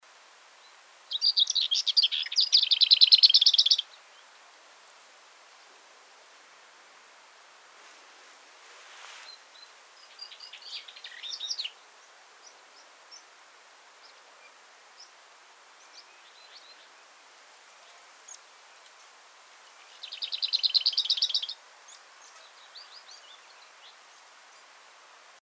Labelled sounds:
Lesser Whitethroat (Curruca curruca)
- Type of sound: song
- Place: Castricum, Castricum, Noord-Holland, Netherlands
- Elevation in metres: 20
- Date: 2019-05-13 10:26
- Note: Note that the recording starts with a whitethroat, but the warbling at 10 secs is from the lesser whitethroat